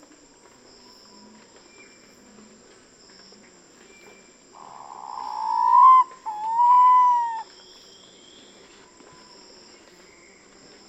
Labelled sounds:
North Moluccan Pitta (Erythropitta rufiventris)
- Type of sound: song